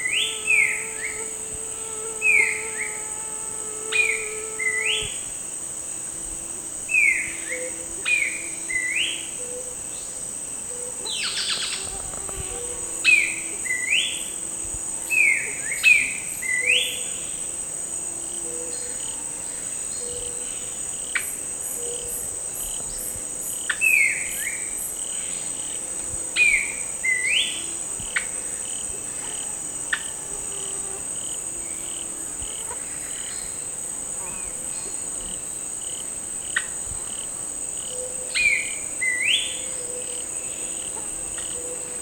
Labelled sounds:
Varzea Schiffornis (Schiffornis major)
- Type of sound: call